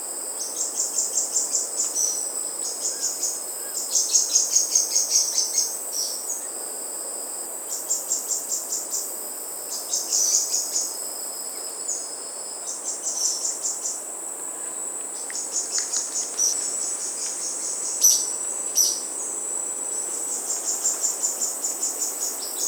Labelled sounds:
Checker-throated Stipplethroat (Epinecrophylla fulviventris)
- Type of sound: call